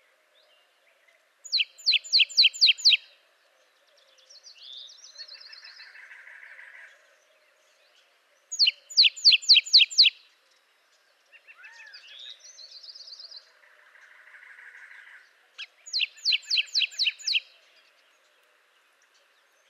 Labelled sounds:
Canyon Towhee (Melozone fusca)
- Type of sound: song